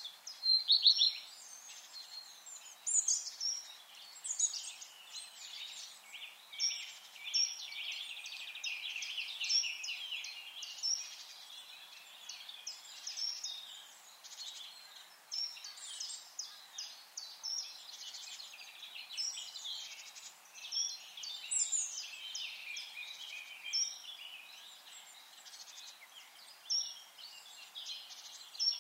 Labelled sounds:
Common Redstart (Phoenicurus phoenicurus)
- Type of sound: song